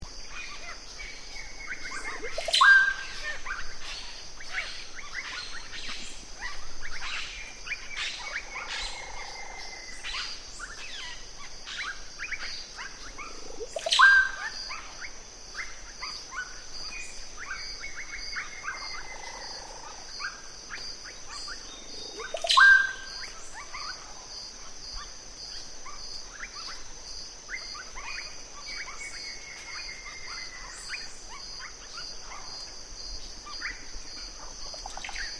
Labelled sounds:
Russet-backed Oropendola (Psarocolius angustifrons)
- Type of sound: call, song
- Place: Manu Learning Center, Madre de Dios, Peru
- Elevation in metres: 500
- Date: 2011-06-03 06:27
- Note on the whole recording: several cavorting birds, some singing, others calling, others begging